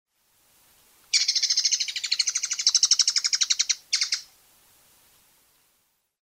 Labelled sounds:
Buff-browed Foliage-gleaner (Syndactyla rufosuperciliata)
- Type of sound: song
- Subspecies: acrita
- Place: Estancia El Potrero, Gualeguaychu, Entre Rios, Argentina